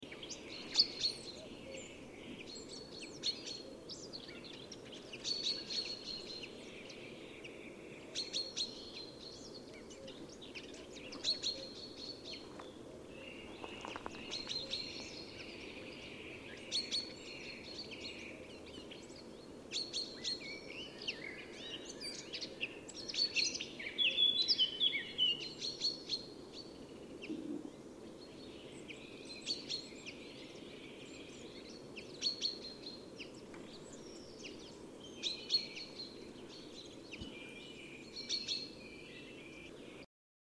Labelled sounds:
Great Tit (Parus major)
- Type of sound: call
- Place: Ternand, Rhône, Auvergne-Rhône-Alpes, France
- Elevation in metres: 650
- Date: 2019-04-13 07:30